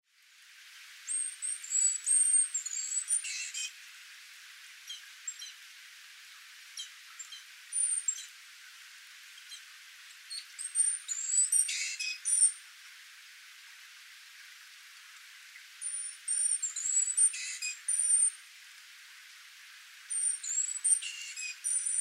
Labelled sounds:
Great Tit (Parus major)
- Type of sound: subsong
- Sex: male
- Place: Zuidoost Singelsgracht e.o., Den Haag, ZH, Netherlands
- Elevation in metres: 0
- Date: 2013-06-21 06:05
- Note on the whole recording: Never heard before subsong of wet resident male(?) while sheltering for the rain. The last part (after 1:33) recorded almost three hours later. Same bird, different song. Also louder (as is the rain). The second part (starting at 0:37) is also different, but very soft. Recording distance 1.5-2.5m. Not amplified because of the noise of heavy rain and wind in the trees, even after filtering